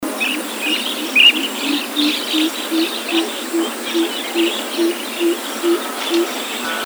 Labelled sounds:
Greater Coucal (Centropus sinensis)
- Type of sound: song
- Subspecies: intermedius
- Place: Chhrieave, nr Siem Reap, Cambodia
- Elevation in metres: 10
- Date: 2013-03-13 08:20